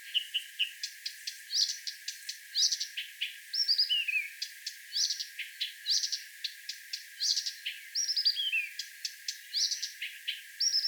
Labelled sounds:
Blyth's Reed Warbler (Acrocephalus dumetorum)
- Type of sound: song